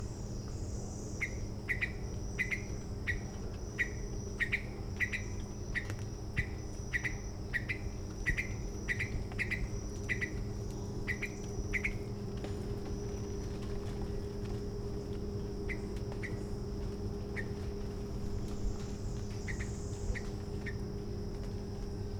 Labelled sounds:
White-breasted Wood Wren (Henicorhina leucosticta)
- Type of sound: duet
- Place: Manizales, Caldas, Colombia
- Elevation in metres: 1300
- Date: 2020-12-20 09:38